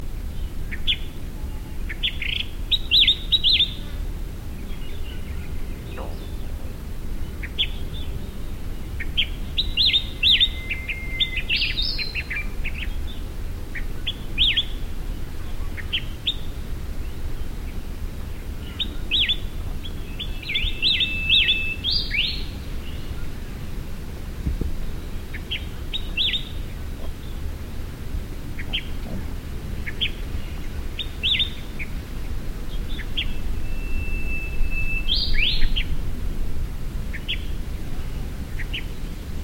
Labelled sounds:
Collared Finchbill (Spizixos semitorques)
- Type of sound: song
- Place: Hunan province, Bai Yun Zhen, China
- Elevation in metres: 150
- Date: 2010-06-22